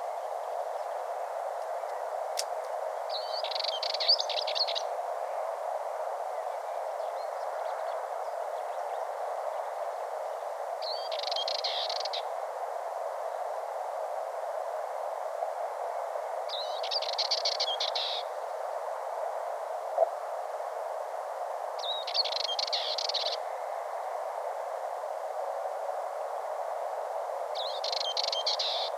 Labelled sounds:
Dartford Warbler (Curruca undata)
- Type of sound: song